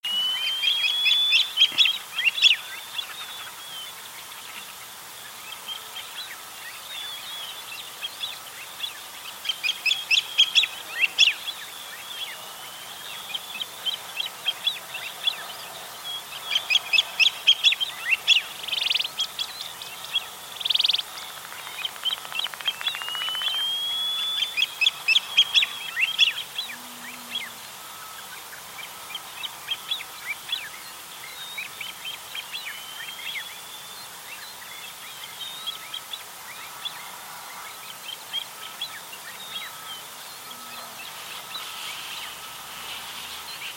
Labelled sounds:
Grey-winged Francolin (Scleroptila afra)
- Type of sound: call
- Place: Grahamstown, Western District, Eastern Cape, South Africa
- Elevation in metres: 600
- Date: 2015-08-16 08:00
- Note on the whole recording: Three birds seen and heard calling from low scrub vegetation early in the morning